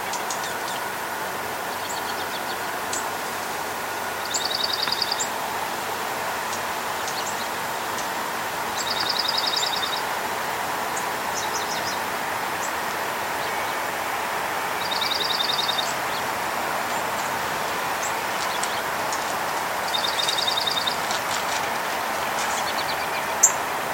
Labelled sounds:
Dark-eyed Junco (Junco hyemalis)